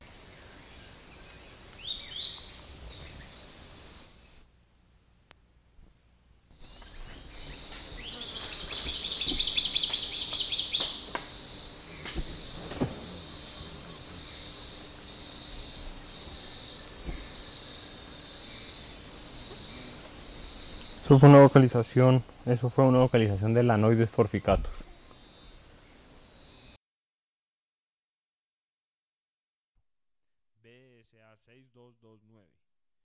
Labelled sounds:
Swallow-tailed Kite (Elanoides forficatus)
- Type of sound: song
- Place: PNN Chiribiquete, Solano, Caquetá, Colombia
- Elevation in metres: 350
- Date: 2001-02-01